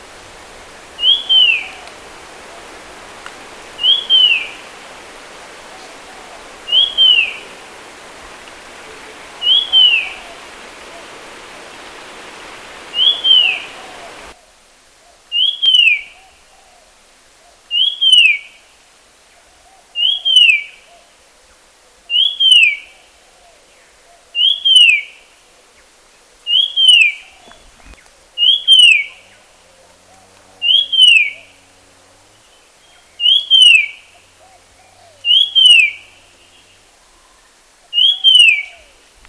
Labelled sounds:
Puff-throated Babbler (Pellorneum ruficeps)
- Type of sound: song
- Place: Prey Veng, Cambodia
- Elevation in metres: 90
- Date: 2016-02-06 09:30